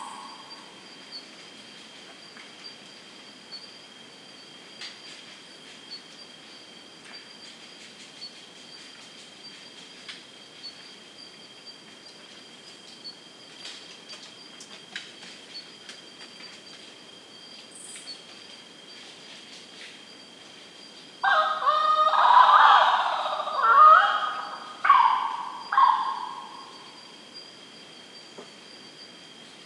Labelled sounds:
Orange-footed Scrubfowl (Megapodius reinwardt)
- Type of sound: song